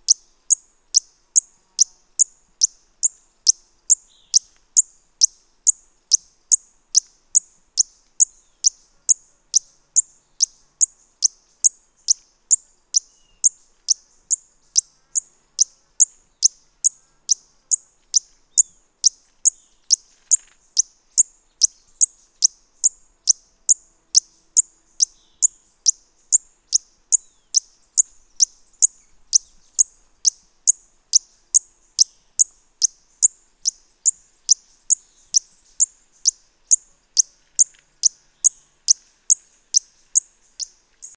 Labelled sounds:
Lesser Violetear (Colibri cyanotus)
- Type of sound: song